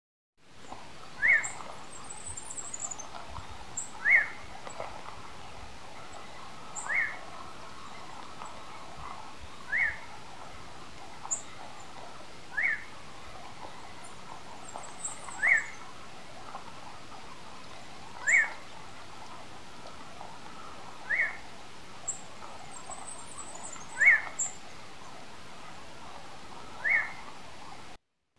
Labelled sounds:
Hooded Tinamou (Nothocercus nigrocapillus)
- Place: Bosque nublado de Roble, Huancavelica, Peru
- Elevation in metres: 2600
- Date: 2022-07-19 06:32
- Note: Uso de software Oceanaudio para aumentar los decibelios y reducir el ruido